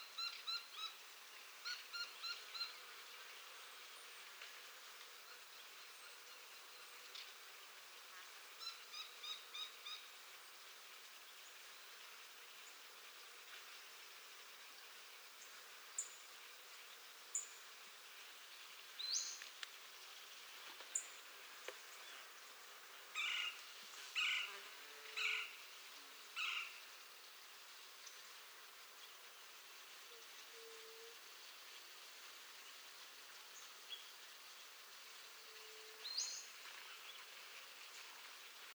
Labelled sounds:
Pacific-slope Flycatcher (Empidonax difficilis)
- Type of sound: call